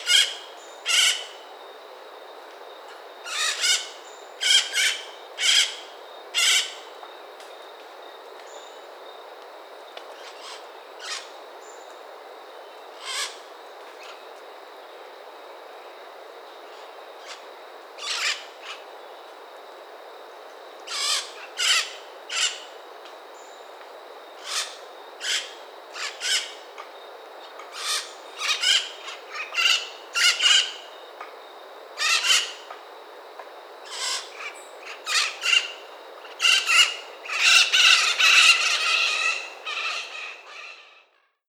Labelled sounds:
White-capped Parrot (Pionus seniloides)